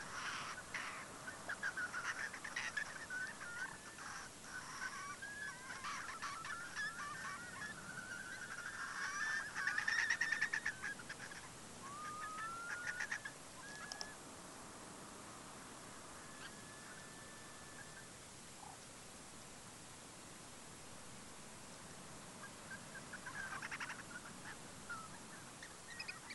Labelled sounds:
Eurasian Whimbrel (Numenius phaeopus)
- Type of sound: chatter